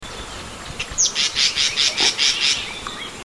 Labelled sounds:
Southern Black Tit (Melaniparus niger)
- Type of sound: call
- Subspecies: xanthostomus
- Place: B8 rest stop (125km from Rundu), Namibia
- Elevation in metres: 1200
- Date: 2009-11-19 7:32